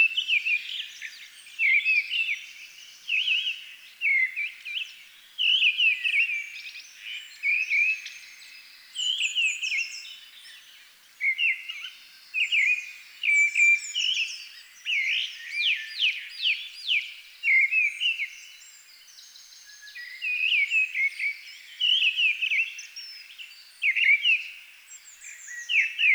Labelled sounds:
Mistle Thrush (Turdus viscivorus)
- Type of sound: song